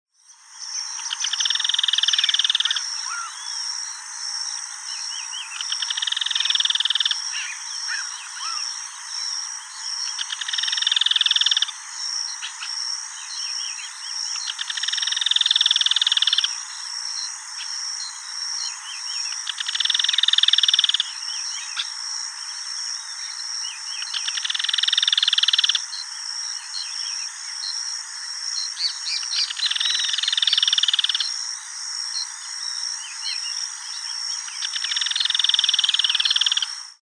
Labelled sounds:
Yellow-chinned Spinetail (Certhiaxis cinnamomeus)
- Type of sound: song
- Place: Panato - Awala-Yalimapo, French Guiana
- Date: 2010-05-01 06:27